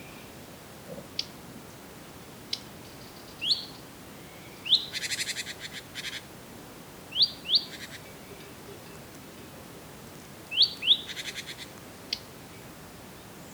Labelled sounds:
Common Redstart (Phoenicurus phoenicurus)
- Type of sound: call